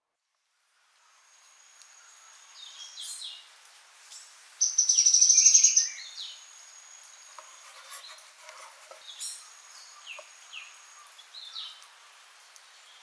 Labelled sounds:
Plain Xenops (Xenops minutus)
- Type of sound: song
- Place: Bosque El Algarrobo, Vereda San Pedro, Tamara, Casanare, Colombia
- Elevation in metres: 560
- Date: 2015-03-22 10:27
- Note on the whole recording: Un individuo desplazandose en sotobosque. ID accurancy: 100%. Habitat: Bosque secundario al lado de caño. Distance to mic: 7 m. Tascam DR-100MKII, internal mic. Reference: 150321_2120B